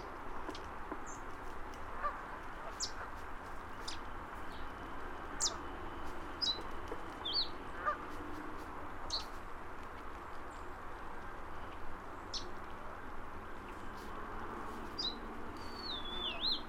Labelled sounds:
Sooty Fox Sparrow (Passerella unalaschcensis)